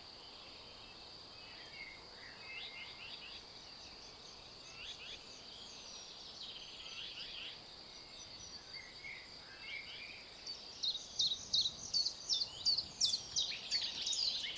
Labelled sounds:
Common Whitethroat (Curruca communis)